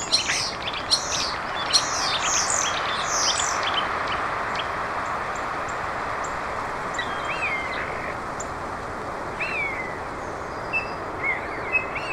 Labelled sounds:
Common Starling (Sturnus vulgaris)
- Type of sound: song